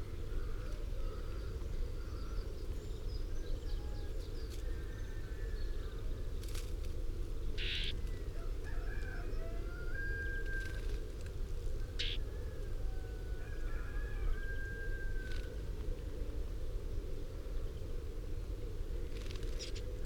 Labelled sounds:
Common Whitethroat (Curruca communis)
- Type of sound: call